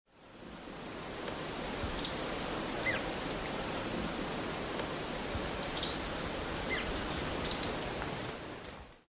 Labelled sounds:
Three-banded Warbler (Basileuterus trifasciatus)
- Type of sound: call
- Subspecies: nitidior
- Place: Loja: Sozoranga area, Ecuador
- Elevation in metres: 1700